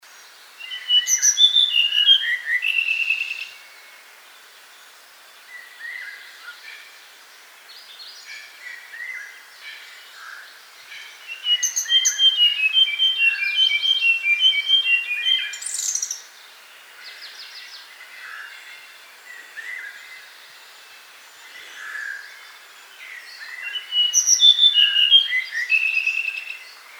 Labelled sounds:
Chinese Blue Flycatcher (Cyornis glaucicomans)
- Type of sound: song
- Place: Wawu Shan (entrance road), Sichuan, China
- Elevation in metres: 1600
- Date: 2006-05-01 06:45